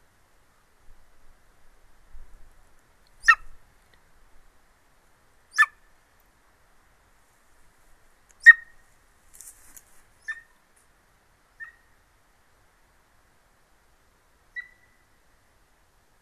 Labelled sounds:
Golden Eagle (Aquila chrysaetos)